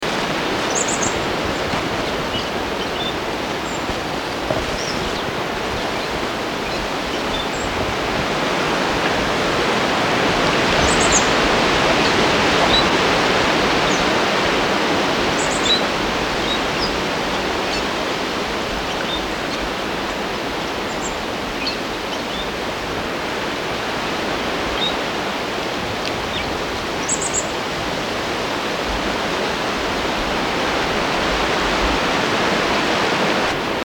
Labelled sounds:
Philippine Hanging Parrot (Loriculus philippensis)
- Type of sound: call
- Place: Mount Kitanglad, Bukidnon Province, Mindanao, Philippines
- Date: 1997-08-08
- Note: Perched bird calling from tree